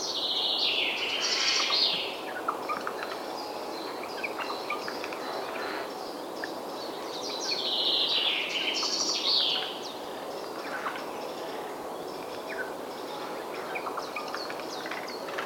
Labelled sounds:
Eurasian Jay (Garrulus glandarius)